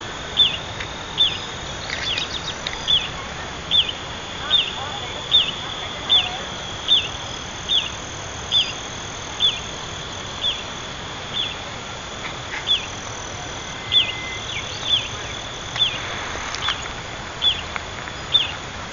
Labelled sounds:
Hill Prinia (Prinia superciliaris)
- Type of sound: call
- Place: Sapa, Vietnam
- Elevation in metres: 1600
- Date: 2009-04-06 15:30